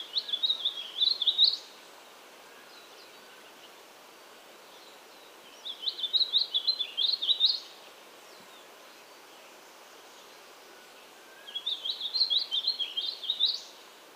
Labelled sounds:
Brown-capped Vireo (Vireo leucophrys)
- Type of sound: song